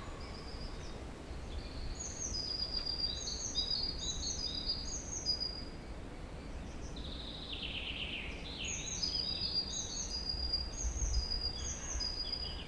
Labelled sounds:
Great Spotted Woodpecker (Dendrocopos major)
- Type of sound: drumming